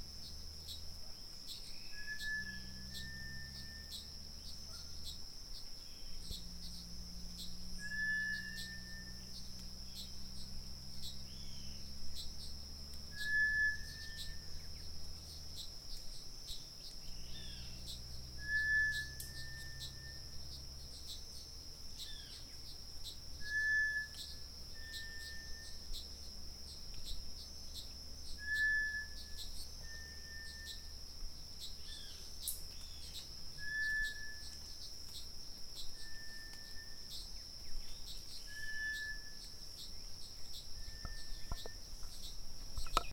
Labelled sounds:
Cinereous Tinamou (Crypturellus cinereus)
- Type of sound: song